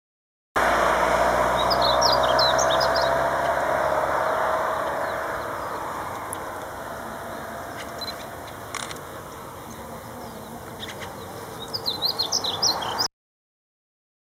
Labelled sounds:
Painted Bunting (Passerina ciris)
- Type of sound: song
- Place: García, Nuevo León, Mexico
- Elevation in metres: 700
- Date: 2017-06-25 09:00